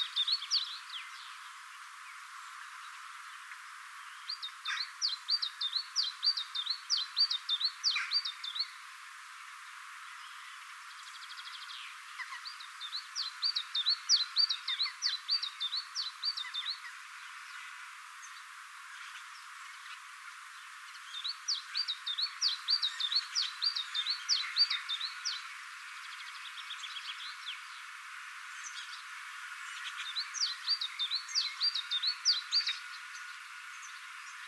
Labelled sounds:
Common Chiffchaff (Phylloscopus collybita)
- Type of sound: song